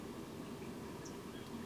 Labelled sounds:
Yellowhammer (Emberiza citrinella)
- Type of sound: nocturnal flight call
- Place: Maubeuge, Nord, Hauts-de-France, France
- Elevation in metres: 150
- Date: 2021-09-21 01:26
- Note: Yellowhammer? Bruant jaune?